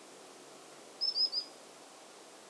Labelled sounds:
Common Sandpiper (Actitis hypoleucos)
- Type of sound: call, nocturnal flight call
- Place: Knott End-on-Sea, Fylde, Lancashire, England, United Kingdom
- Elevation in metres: 0
- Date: 2017-05-10 02:58